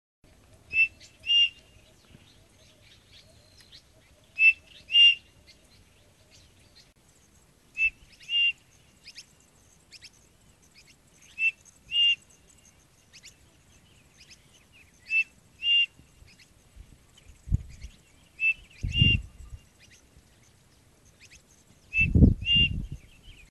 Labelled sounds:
Striped Cuckoo (Tapera naevia)
- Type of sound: song
- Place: Assentamentos no pé da Serra Grande-Pão de Açúcar-alagoas-Brasil, Brazil
- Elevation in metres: 320
- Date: 2012-11-05 08:00